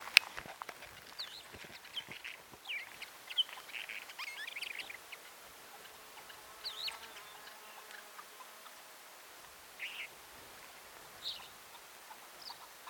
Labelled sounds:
Isabelline Wheatear (Oenanthe isabellina)
- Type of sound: song
- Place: Sogety Valley. Enbekshikazakh District, Almaty Province, Kazakhstan
- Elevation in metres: 1300
- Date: 2018-05-04 08:00